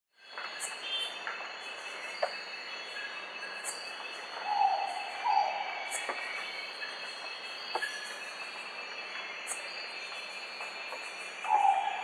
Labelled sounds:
Papuan Boobook (Ninox theomacha)
- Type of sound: song
- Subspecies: theomacha
- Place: Gobe hills, Kikori basin, Southern Highlands Province, Papua New Guinea
- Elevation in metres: 485
- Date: 2018-02-12 05:55
- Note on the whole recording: A full sequence